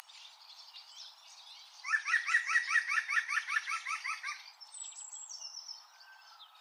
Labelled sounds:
European Green Woodpecker (Picus viridis)
- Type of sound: call
- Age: adult
- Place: Landkreis Dahme-Spreewald (near Heidesee), Brandenburg, Germany
- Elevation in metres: 40
- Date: 2024-02-15 07:50